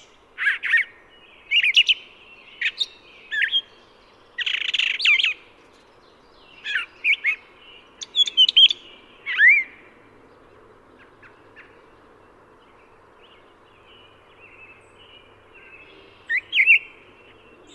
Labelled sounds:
Brown Thrasher (Toxostoma rufum)
- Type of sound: song